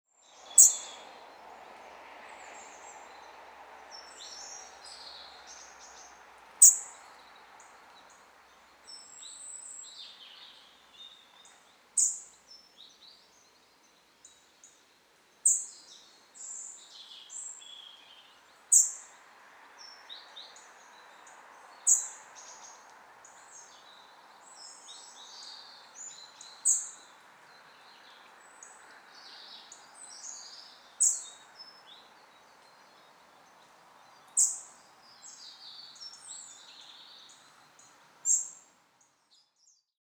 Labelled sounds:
European Robin (Erithacus rubecula)
- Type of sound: call
- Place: L'âne qui vole (near Cordes-sur-Ciel), Tarn, Occitanie, France
- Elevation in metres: 180
- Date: 2022-09-25 08:55
- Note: High-pass filtered. ls-12+ stereo clippy em272